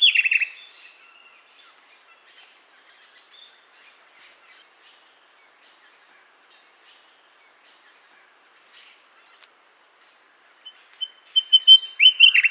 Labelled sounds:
Grey-bellied Tesia (Tesia cyaniventer)
- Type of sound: song